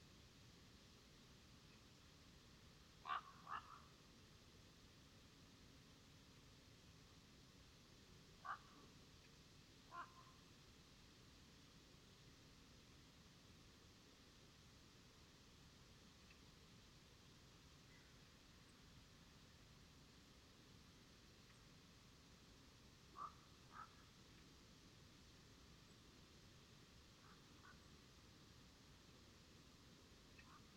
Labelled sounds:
Northern Raven (Corvus corax)
- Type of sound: flight call
- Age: adult
- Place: Ireland, Cork, County Cork
- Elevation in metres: 500
- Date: 2020-11-27 12:00
- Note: single raven flyover